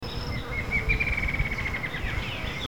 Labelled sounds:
Rufous-margined Antwren (Herpsilochmus rufimarginatus)
- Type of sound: song
- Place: Pque Urugua-í, Paraje María Soledad, Misiones, Argentina
- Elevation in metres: 304
- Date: 2006-10-24 10:00